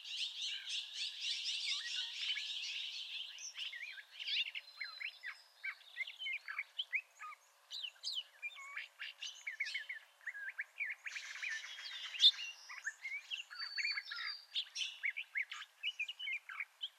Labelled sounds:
Curve-billed Thrasher (Toxostoma curvirostre)